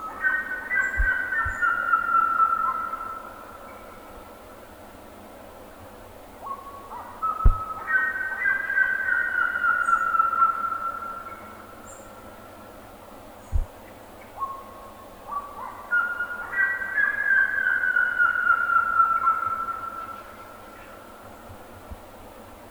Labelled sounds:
Red-legged Seriema (Cariama cristata)